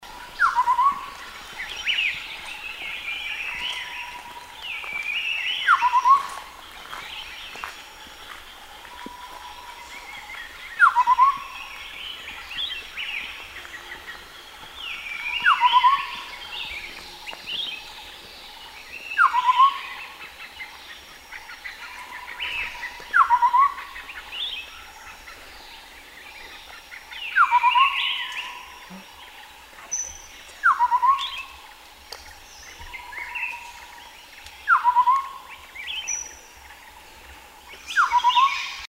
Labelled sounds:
White-browed Scimitar Babbler (Pomatorhinus schisticeps)
- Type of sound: song
- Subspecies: olivaceus
- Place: Kaeng Krachen National Park, Khao Pakarang, KM 7-12, Phetchaburi, Thailand
- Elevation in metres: 275
- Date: 2012-01-24